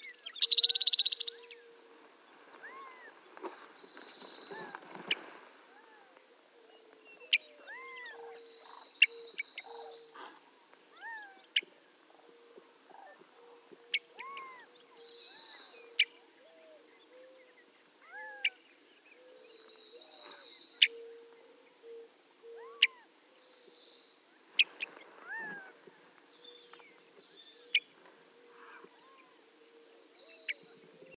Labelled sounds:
Western Meadowlark (Sturnella neglecta)